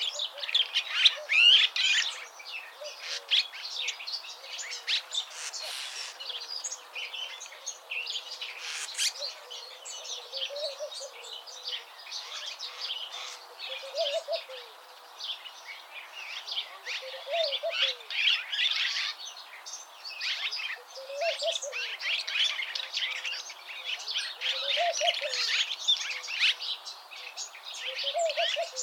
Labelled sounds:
Red-rumped Swallow (Cecropis daurica)